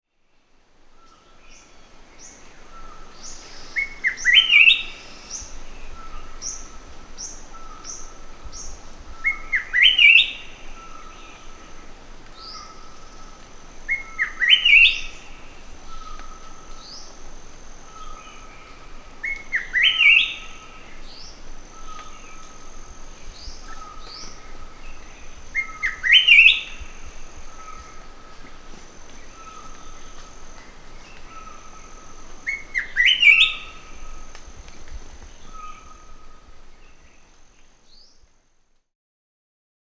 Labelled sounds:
Black-crested Bulbul (Rubigula flaviventris)
- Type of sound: song
- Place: Cuc Phuong, Vietnam
- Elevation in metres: 200